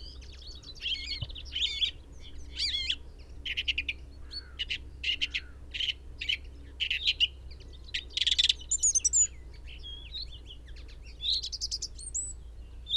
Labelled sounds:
Song Thrush (Turdus philomelos)
- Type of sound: song